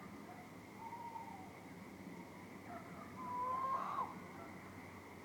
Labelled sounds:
Tawny Owl (Strix aluco)
- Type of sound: call, song
- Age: adult
- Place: Jullouville, Manche, Normandie, France
- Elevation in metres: 110
- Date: 2024-04-08 00:30